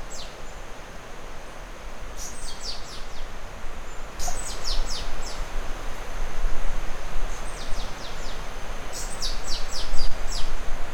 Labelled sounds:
Black-faced Grosbeak (Caryothraustes poliogaster)
- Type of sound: song